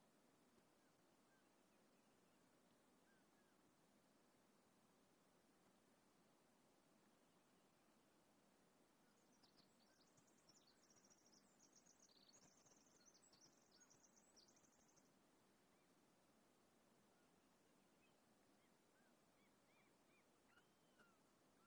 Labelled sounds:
Pacific Wren (Troglodytes pacificus)
- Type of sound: song
- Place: Amalik Bay, Alaska, United States
- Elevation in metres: 13
- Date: 2017-07-03
- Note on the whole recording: A low rocky bench above the western shore of Geographic Harbor - the protected inner portion of Amalik Bay. Site is about 35 meters line-of-sight from the ocean at low tide. Mountains surrounding the site form a deep bowl, and reach an elevation of 900 meters within 2 km. Viereck Class III.A.2.b Bluejoint Herb